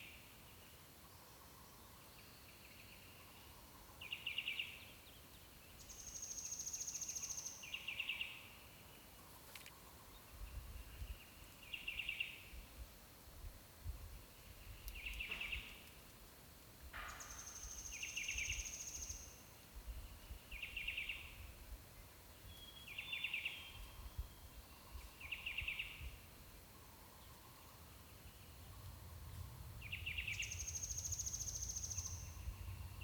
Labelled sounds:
Yellow-billed Nuthatch (Sitta solangiae)
- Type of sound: song